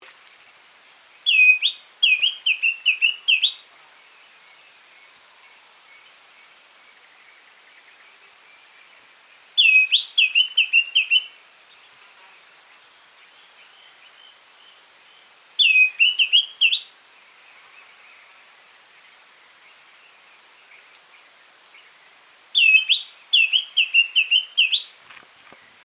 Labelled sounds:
Greenish Schiffornis (Schiffornis virescens)
- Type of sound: song
- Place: Red Trail, Reserva Ecologica Guapiaçu, RJ, Brazil
- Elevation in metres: 900
- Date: 2017-10-21 15:30
- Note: Understory of elfin forest with plentiful bamboo, about 20ft away. Heard first then called in closer with playback